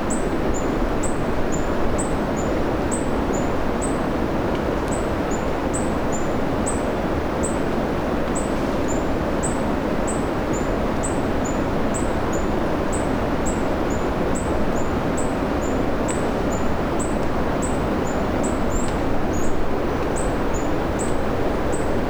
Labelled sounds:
Tawny-bellied Hermit (Phaethornis syrmatophorus)
- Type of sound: call
- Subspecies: syrmatophorus
- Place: Jijon y Caamaño (Cab. en Rio Blanco) (near Florida), Mira, Carchi, Ecuador
- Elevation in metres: 1000
- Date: 2023-12-26 14:52